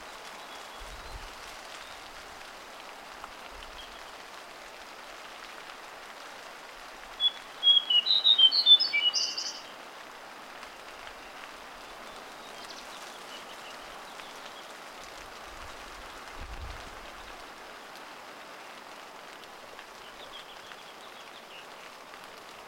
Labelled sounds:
Lesser Shortwing (Brachypteryx leucophris)
- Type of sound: song